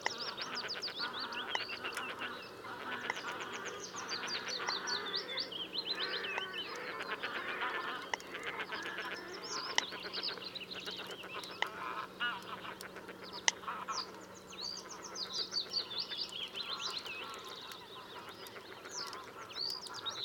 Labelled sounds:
Red-necked Grebe (Podiceps grisegena)
- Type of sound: song